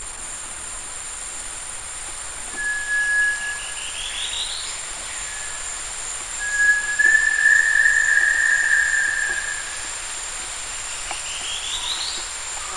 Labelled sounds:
Variegated Tinamou (Crypturellus variegatus)
- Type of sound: song
- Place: Lower escalera, Bolivar, Venezuela
- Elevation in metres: 200
- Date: 1994-07-02 18:00
- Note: ID certainty 100%. (Archiv. tape 11 side A track 28 seq. A)